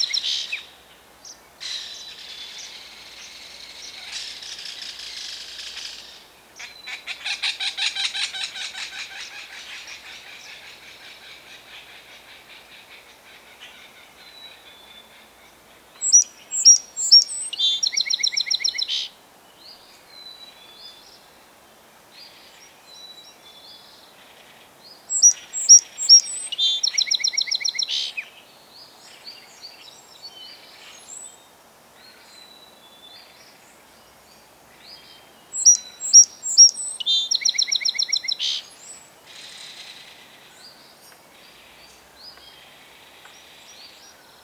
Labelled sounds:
Song Sparrow (Melospiza melodia)
- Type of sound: song